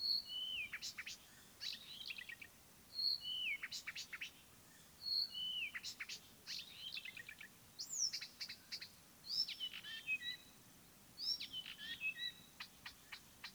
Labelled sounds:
Blyth's Reed Warbler (Acrocephalus dumetorum)
- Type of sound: song